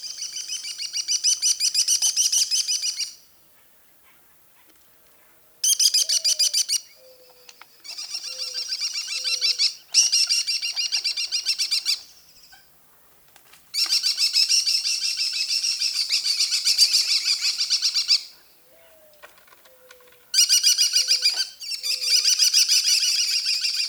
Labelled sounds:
American Kestrel (Falco sparverius)